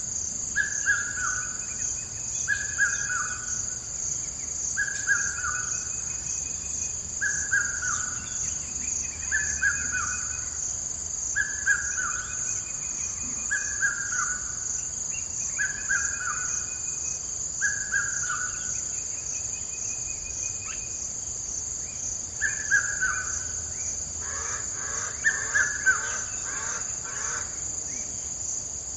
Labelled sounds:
Red-chested Cuckoo (Cuculus solitarius)
- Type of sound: song
- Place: Xanadu Farm, Lusaka, Zambia
- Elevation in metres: 1300
- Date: 2014-12-23 17:00